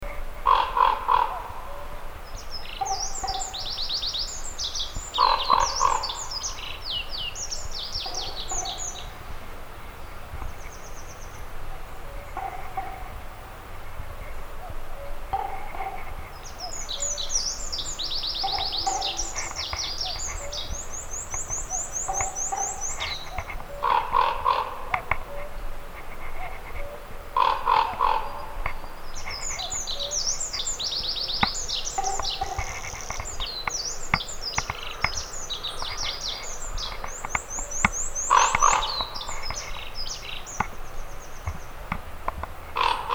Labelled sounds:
Northern Raven (Corvus corax)
- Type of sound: call
- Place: Terelj, Erdene, Töv, Mongolia
- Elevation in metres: 1500
- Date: 2017-06-09 06:21